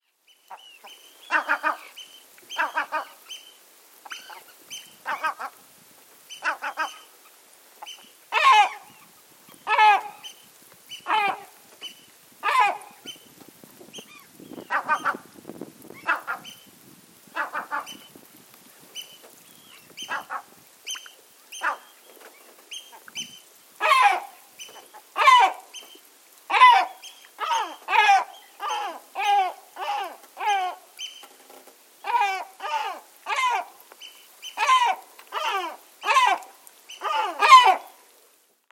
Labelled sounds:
Great Black-backed Gull (Larus marinus)
- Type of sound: song
- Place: Rødøy, Nordland, Norway
- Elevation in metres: 0
- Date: 2016-06-14 10:30